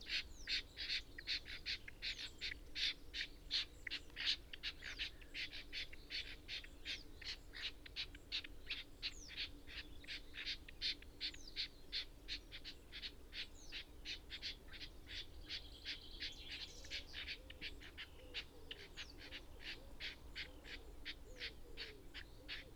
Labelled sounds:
Red-legged Partridge (Alectoris rufa)
- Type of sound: call